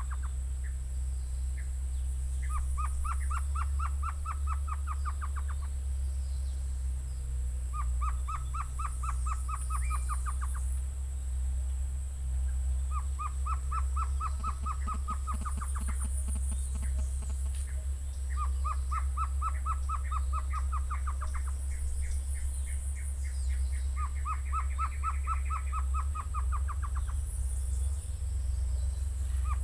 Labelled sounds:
Great Antshrike (Taraba major)
- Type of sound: song